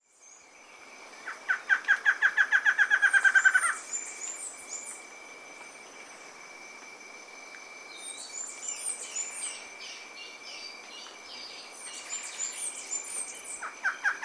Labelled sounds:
Bar-crested Antshrike (Thamnophilus multistriatus)
- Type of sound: song
- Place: Memorias del Bosque, Alejandría, Antioquia, Colombia
- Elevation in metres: 1700
- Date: 2020-04-08 08:31